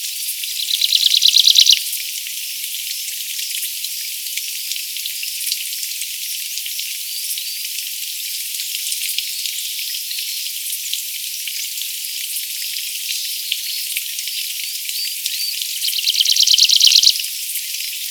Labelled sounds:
Cinnamon Bracken Warbler (Bradypterus cinnamomeus)
- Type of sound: song
- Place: Rock wall, Chita Forest, southern Udzungwa Scarp (btw Funo and Suni camps), Tanzania
- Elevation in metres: 1348
- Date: 2019-07-09 14:00